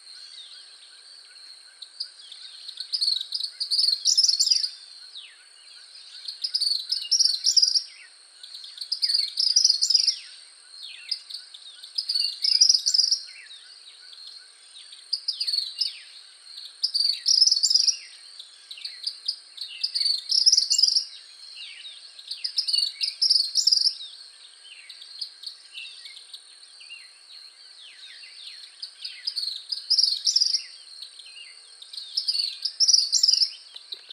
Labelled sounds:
Tropical Kingbird (Tyrannus melancholicus)
- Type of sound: dawn song